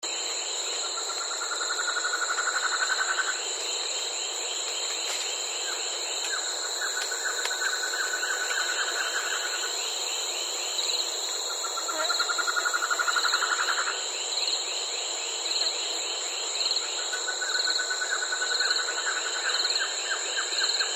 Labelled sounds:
Amazonian Antshrike (Thamnophilus amazonicus)
- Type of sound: song
- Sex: male
- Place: Itaituba, Para, Brazil
- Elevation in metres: 90
- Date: 2012-12-06 08:00